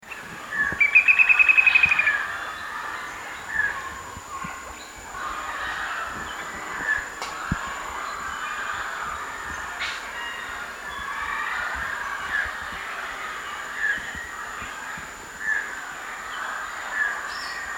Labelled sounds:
Dusky Antbird (Cercomacroides tyrannina)
- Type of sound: song
- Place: Amajari, State of Roraima, Brazil
- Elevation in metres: 130
- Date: 2019-01-31 07:30